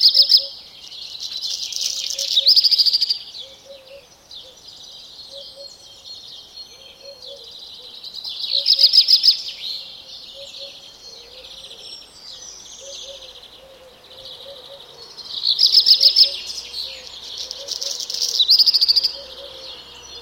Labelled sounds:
Black Redstart (Phoenicurus ochruros)
- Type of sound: song